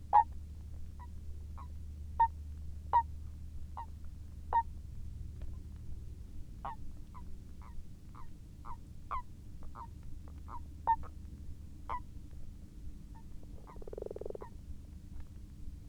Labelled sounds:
Common Toad (Bufo bufo)
- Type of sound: advertisement call